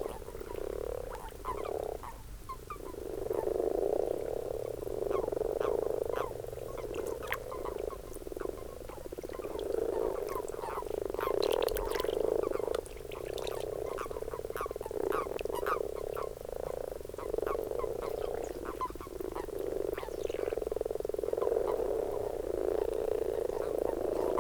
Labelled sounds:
Common Frog (Rana temporaria)
- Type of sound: advertisement call